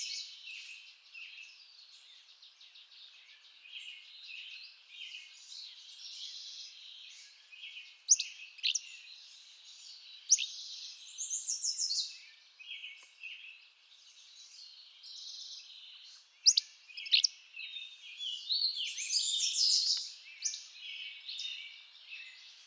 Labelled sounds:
Hammond's Flycatcher (Empidonax hammondii)